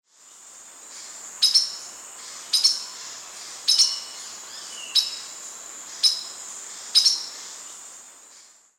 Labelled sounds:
Blue-black Grosbeak (Cyanoloxia cyanoides)
- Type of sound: call
- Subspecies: cyanoides
- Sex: male
- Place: Esmeraldas: San Miguel, Río Cayapas, Ecuador
- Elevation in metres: 70